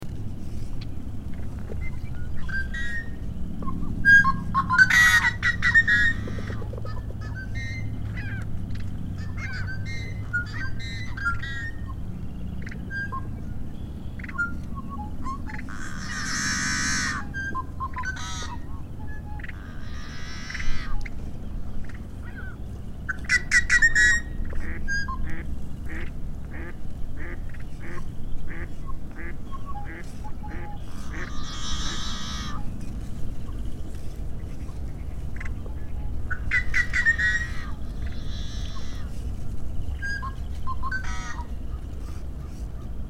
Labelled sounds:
Yellow-headed Blackbird (Xanthocephalus xanthocephalus)
- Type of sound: song
- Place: Humboldt, SK, Canada
- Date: 2013-05-05 07:55